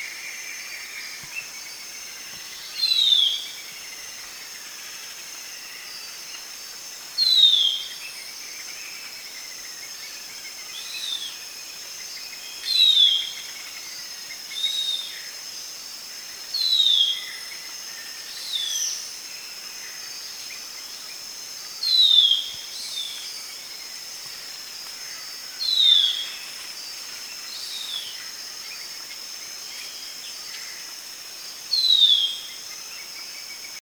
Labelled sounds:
Tawny-faced Gnatwren (Microbates cinereiventris)
- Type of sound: call